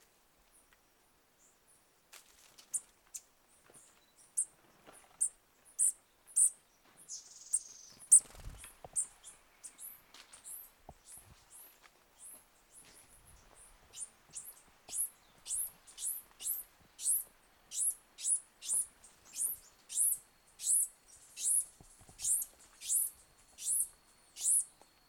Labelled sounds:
Dusky Bush Tanager (Chlorospingus semifuscus)
- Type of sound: begging call, call
- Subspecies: livingstoni
- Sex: female, male
- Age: adult, juvenile
- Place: Condoto, Choco, Colombia
- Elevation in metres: 2300
- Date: 2019-06-26 06:00
- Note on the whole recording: Begging calls of a juvenile and contact notes of the parents of Chlorospingus semifuscus livingstoni from the Choco-Andean Colombian region. Uploaded as part of a research proceeding